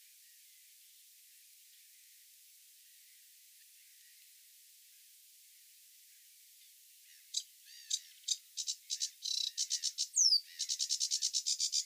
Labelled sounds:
Marsh Warbler (Acrocephalus palustris)
- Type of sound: song